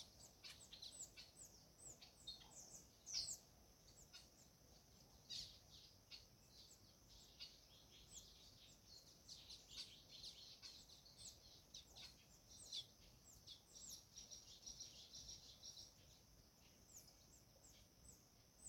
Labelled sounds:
Black-headed Weaver (Ploceus melanocephalus)
- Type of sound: song